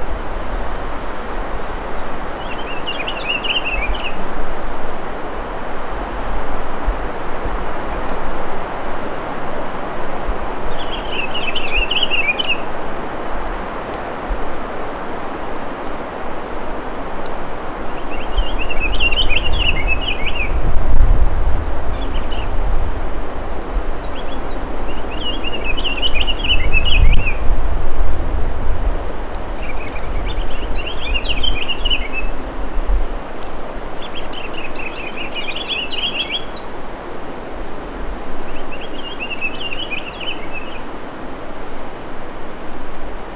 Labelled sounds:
Pine Grosbeak (Pinicola enucleator)
- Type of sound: song